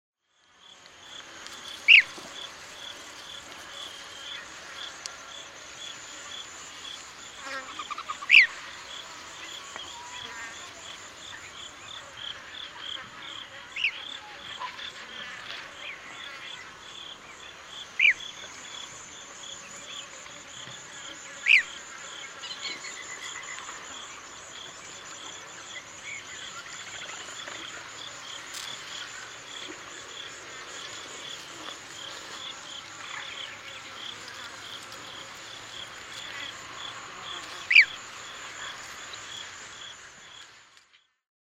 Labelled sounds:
Blue-cheeked Bee-eater (Merops persicus)
- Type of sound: call
- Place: Rundu area, Namibia
- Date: 2016-11-16 18:30